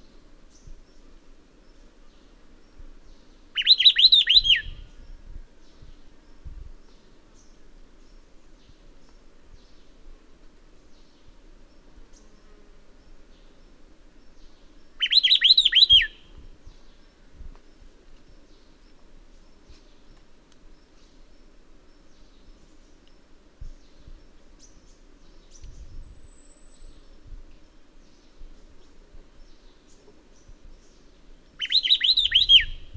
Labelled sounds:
Chin Hills Wren-Babbler (Spelaeornis oatesi)
- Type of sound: song